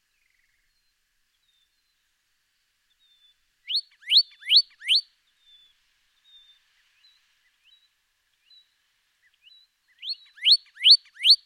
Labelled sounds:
Pyrrhuloxia (Cardinalis sinuatus)
- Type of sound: song